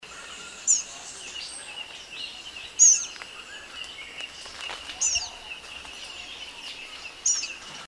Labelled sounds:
Grey-Headed Oliveback (Delacourella capistrata)
- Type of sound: call
- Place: Mankon Sacred Forest, Mankon, Cameroon
- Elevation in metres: 1300
- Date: 2012-04-03